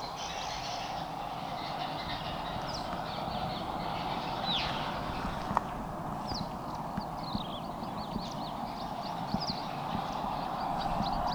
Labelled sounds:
South African Cliff Swallow (Petrochelidon spilodera)
- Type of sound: call